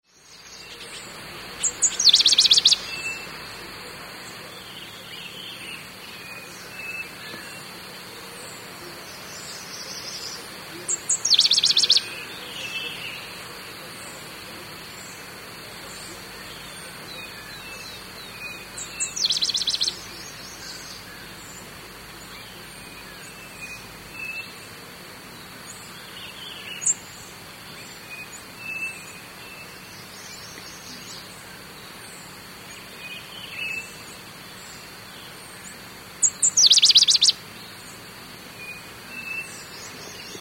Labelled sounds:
Pale-headed Brushfinch (Atlapetes pallidiceps)
- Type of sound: song
- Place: Azuay: upper Yunguilla Valley, Ecuador
- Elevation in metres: 1650
- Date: 2002-03-01 06:50